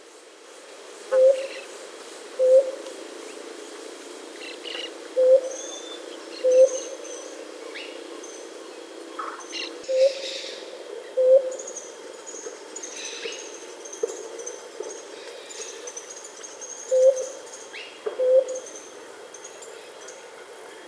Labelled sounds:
Blue Ground Dove (Claravis pretiosa)
- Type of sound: song
- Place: Guayaramerin, Vaca Diez, Beni Department, Bolivia
- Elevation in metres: 130
- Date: 2023-09-04 11:55